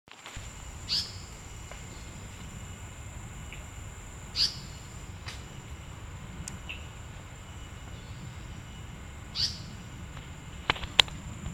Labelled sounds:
Blyth's Paradise Flycatcher (Terpsiphone affinis)
- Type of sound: call
- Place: Sg Buloh Wetland Reserve (near Singapore), Singapore
- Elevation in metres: 10
- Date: 2019-01-04 18:30
- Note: This individual had a tail extension and was seen in a clump of bamboo